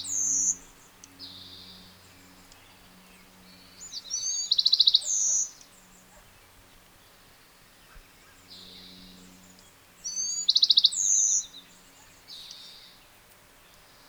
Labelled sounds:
Bewick's Wren (Thryomanes bewickii)
- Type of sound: song